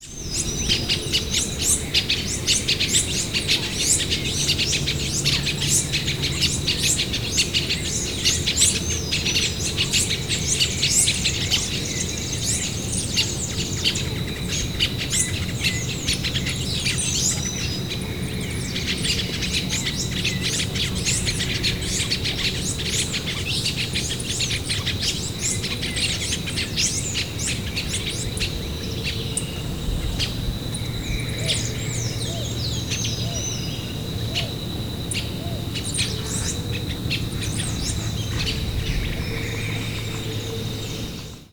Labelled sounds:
Silver-beaked Tanager (Ramphocelus carbo)
- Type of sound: call
- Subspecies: centralis
- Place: Floresta Estadual Edmundo Navarro de Andrade (FEENA), Rio Claro, São Paulo, Brazil
- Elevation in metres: 650
- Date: 2019-10-01 07:45